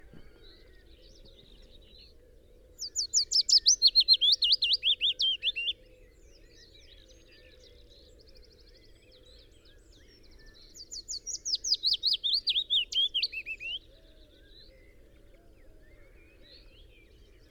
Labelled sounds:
Willow Warbler (Phylloscopus trochilus)
- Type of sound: song
- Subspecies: trochilus
- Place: Ryedale District, (near Helperthorpe), North Yorkshire, England, United Kingdom
- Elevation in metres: 80
- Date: 2019-05-15 05:16